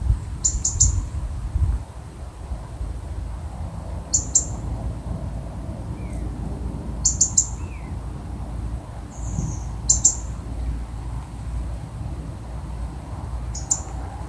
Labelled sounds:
European Robin (Erithacus rubecula)
- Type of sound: call
- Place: Osijek, Osijek Oblast, Osijek-Baranja County, Croatia
- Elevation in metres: 20
- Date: 2021-11-02 12:30